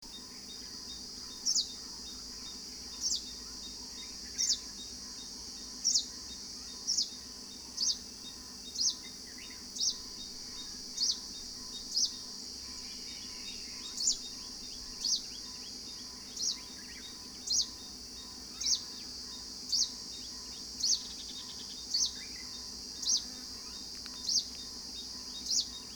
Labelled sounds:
Greenish Warbler (Phylloscopus trochiloides)
- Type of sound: call
- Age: adult
- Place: Salim Ali Centre for Ornithology and Natural History, Anaikatti, Coimbatore, Tamil Nadu, India
- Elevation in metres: 650
- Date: 2020-09-18 13:30